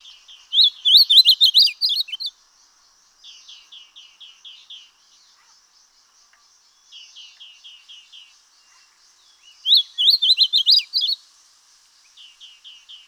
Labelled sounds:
Blue Bunting (Cyanocompsa parellina)
- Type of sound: song
- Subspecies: parellina
- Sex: male
- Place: Chemuyil predio el venado Tulum, Quintana Roo, Mexico
- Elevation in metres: 10
- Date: 2018-06-29 09:30